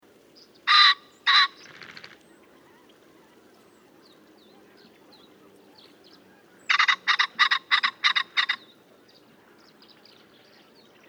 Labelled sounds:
Common Pheasant (Phasianus colchicus)
- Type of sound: song
- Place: Gray Lodge WA, Butte County, California, United States
- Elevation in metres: 20
- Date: 2015-02-10 12:20